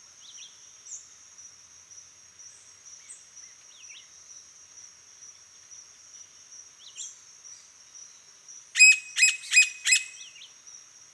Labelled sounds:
Blond-crested Woodpecker (Celeus flavescens)
- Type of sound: song